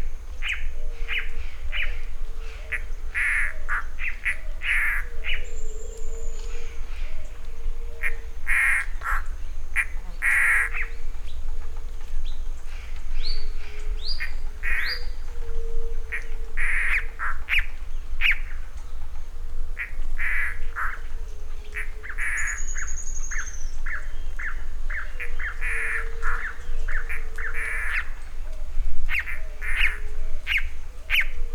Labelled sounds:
Mato Grosso Antbird (Cercomacra melanaria)
- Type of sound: song